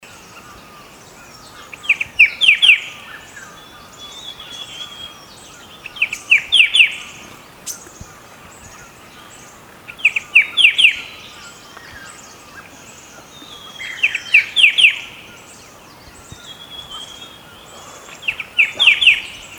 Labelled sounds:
Blyth's Shrike-babbler (Pteruthius aeralatus)
- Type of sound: song
- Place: Lama Camp, Eaglenest, Arunachal Pradesh, India
- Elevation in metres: 2400
- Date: 2017-05-11 06:30